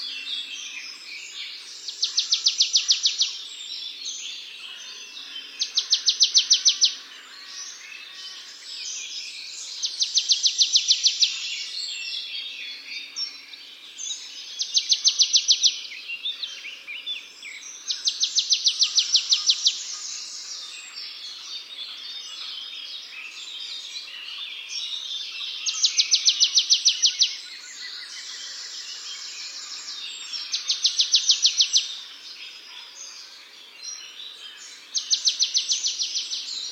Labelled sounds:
Marsh Tit (Poecile palustris)
- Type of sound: call